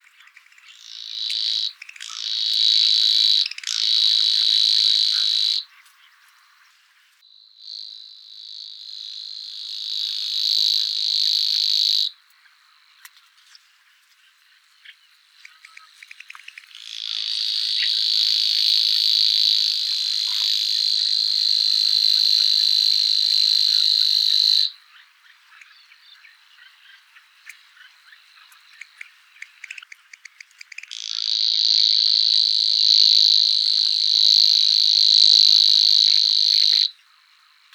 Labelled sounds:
Savi's Warbler (Locustella luscinioides)
- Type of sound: call, song
- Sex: male
- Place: Sarichioi, Tulcea County, Romania
- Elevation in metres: 0
- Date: 2014-05-06 11:30